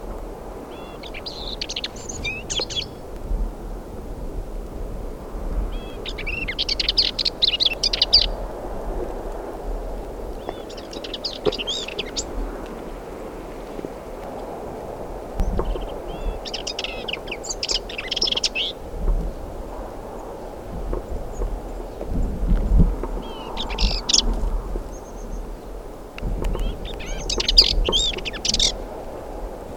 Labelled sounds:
Eastern Subalpine Warbler (Curruca cantillans)
- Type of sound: call
- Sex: male
- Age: adult
- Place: Conca de Barberà (near Rauric), Tarragona, Catalunya, Spain
- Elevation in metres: 800
- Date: 2022-04-10 13:08